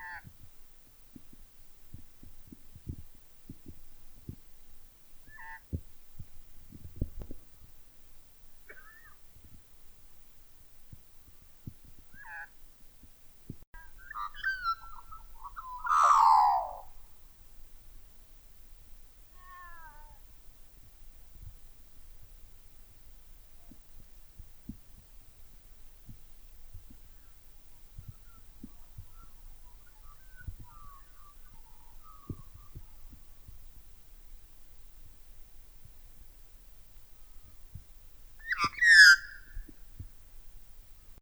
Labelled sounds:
Australian Magpie (Gymnorhina tibicen)